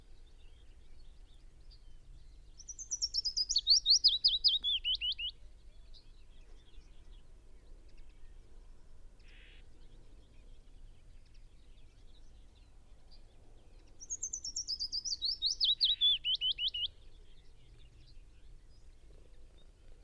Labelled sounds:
Willow Warbler (Phylloscopus trochilus)
- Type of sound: song
- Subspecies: trochilus
- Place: Ryedale District, (near Weaverthorpe), North Yorkshire, England, United Kingdom
- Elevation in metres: 100
- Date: 2019-04-30 06:05